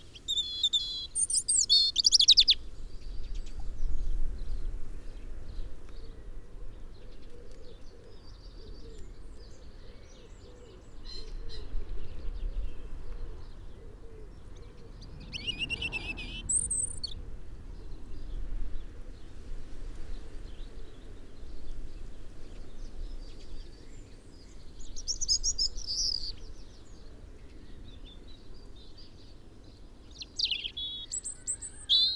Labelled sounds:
European Robin (Erithacus rubecula)